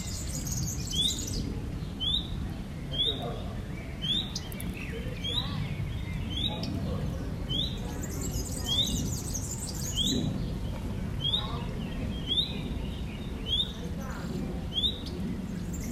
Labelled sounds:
Common Redstart (Phoenicurus phoenicurus)
- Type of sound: call